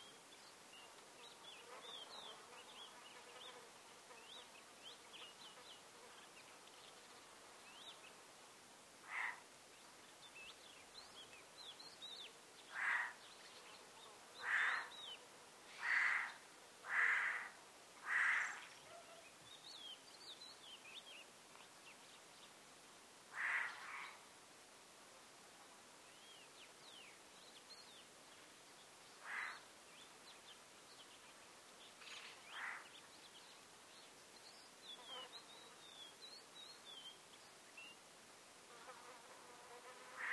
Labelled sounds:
Eurasian Hoopoe (Upupa epops)
- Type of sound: call